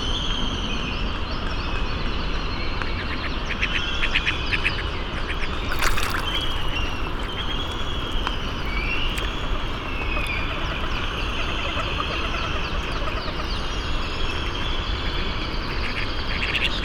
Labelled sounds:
Laysan Duck (Anas laysanensis)
- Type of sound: call